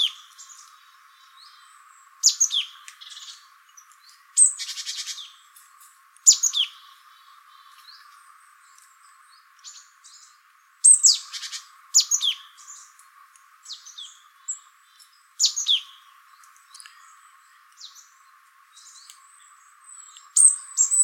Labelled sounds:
Marsh Tit (Poecile palustris)
- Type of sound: call